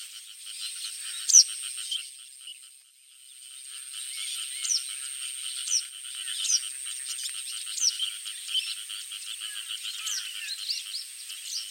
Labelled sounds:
Eastern Yellow Wagtail (Motacilla tschutschensis)
- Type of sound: flight call
- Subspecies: tschutschensis
- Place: Kin, Okinawa, Japan
- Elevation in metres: 10
- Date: 2014-09-01 08:30
- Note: Flyover, Exact Location